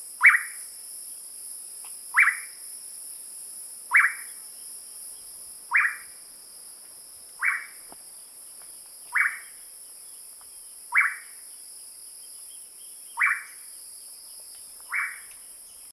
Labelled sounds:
Yellow-breasted Boubou (Laniarius atroflavus)